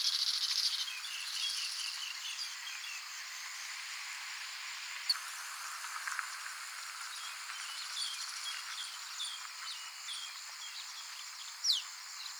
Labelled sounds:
Striated Swallow (Cecropis striolata)